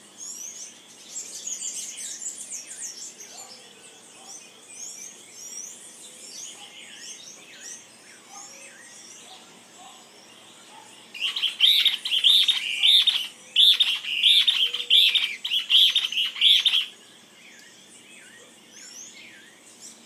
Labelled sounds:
Yellow-bellied Elaenia (Elaenia flavogaster)
- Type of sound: call